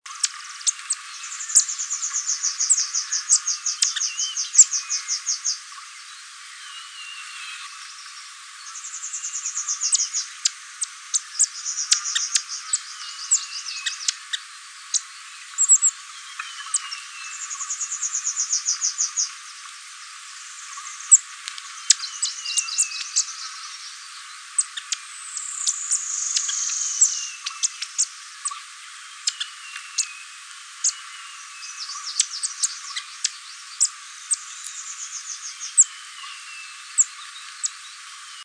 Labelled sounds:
Burmese Bushtit (Aegithalos sharpei)
- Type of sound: call
- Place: Mindat, Chin State, Myanmar
- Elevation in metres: 2500
- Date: 2018-04-02 09:00